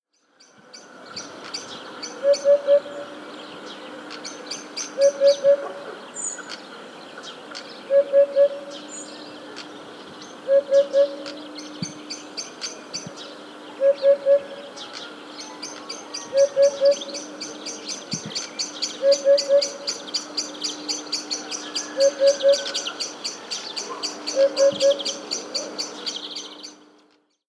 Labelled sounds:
Eurasian Hoopoe (Upupa epops)
- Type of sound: song
- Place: Sa Cabaneta, Illes Balears, Spain
- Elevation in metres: 90
- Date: 2020-05-03 07:20
- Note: Steady hooting from hidden perch in tree